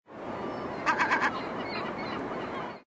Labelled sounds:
Yellow-legged Gull (Larus michahellis)
- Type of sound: song
- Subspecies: atlantis
- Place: Montaña Clara, Lanzarote, Las Palmas, Canary Islands, Spain
- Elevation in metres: 200
- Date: 2020-01-22 07:00